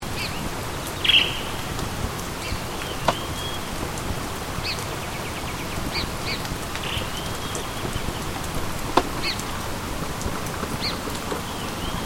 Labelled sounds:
Orange-cheeked Honeyeater (Oreornis chrysogenys)
- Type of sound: call
- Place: Grasberg, Freeport, Snow Mts, Papua, Indonesia
- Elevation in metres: 3800
- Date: 2000-07-29 06:36